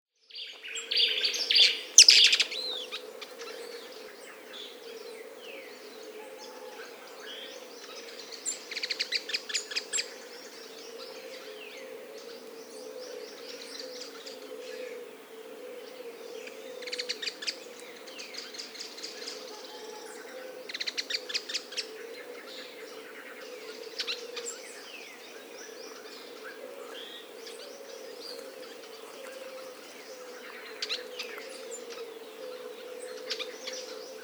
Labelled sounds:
Tumbesian Tyrannulet (Phaeomyias tumbezana)
- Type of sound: call
- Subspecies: tumbezana
- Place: Bosque del Pómac, Ferreñafe, Lambayeque, Peru
- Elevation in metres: 70
- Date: 2009-06-01 06:30